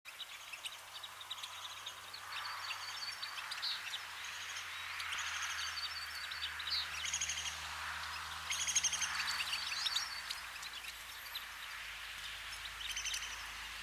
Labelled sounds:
Iberian Green Woodpecker (Picus sharpei)
- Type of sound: flight call
- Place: refugio de la serpiente, estepa, Sevilla, Andalucía, Spain
- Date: 2015-12-21